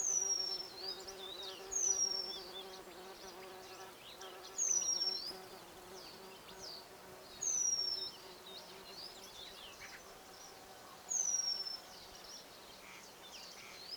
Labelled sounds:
Eurasian Penduline Tit (Remiz pendulinus)
- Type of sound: call-song